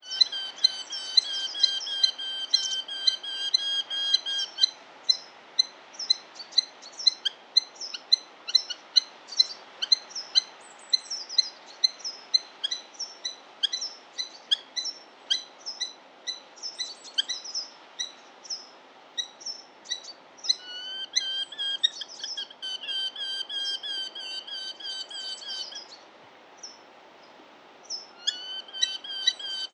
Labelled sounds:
Eurasian Hobby (Falco subbuteo)
- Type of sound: call
- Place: Rönnholmen, Västerbottens län, Sweden
- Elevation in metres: 0
- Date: 2022-05-06 06:00
- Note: Two birds calling from tall spruce tree in fringe of forest along coast line, presumed breeding site